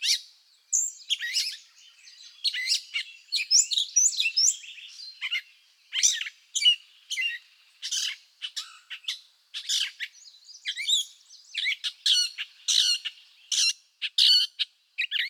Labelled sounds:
Grey Catbird (Dumetella carolinensis)